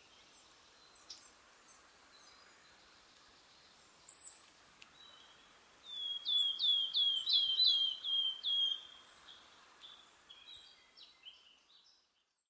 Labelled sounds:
Wood Warbler (Phylloscopus sibilatrix)
- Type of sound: song